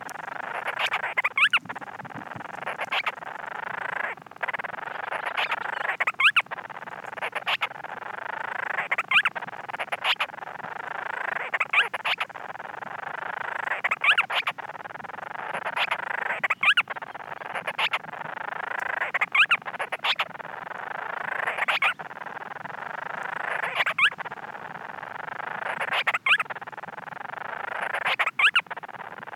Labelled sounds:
Band-rumped Storm Petrel (Hydrobates castro)
- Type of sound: song
- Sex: female, male
- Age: adult
- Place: Praia, Açores, Portugal
- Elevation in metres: 10
- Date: 2019-12-04 22:30
- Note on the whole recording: A pair of Oceanodroma castro Band-rumped Storm Petrels duet in their nest beneath a grassy tussock on the island of Praia off Graciosa. You can just make out the sexual differentiation between the more rasping calls of the female, and the higher squeaky-quality of the male